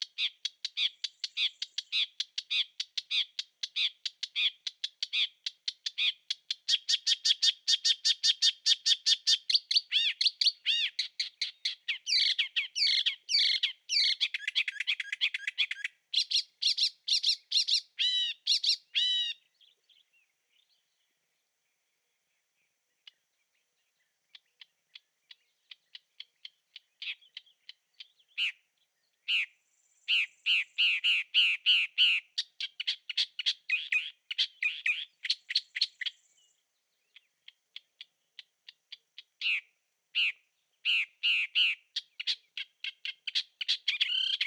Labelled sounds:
Thick-billed Warbler (Arundinax aedon)
- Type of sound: song